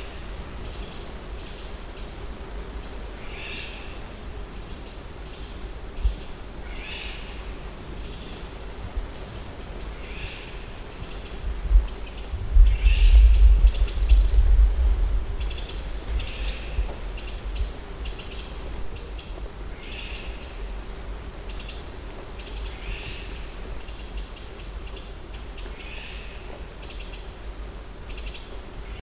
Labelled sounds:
Eurasian Golden Oriole (Oriolus oriolus)
- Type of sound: call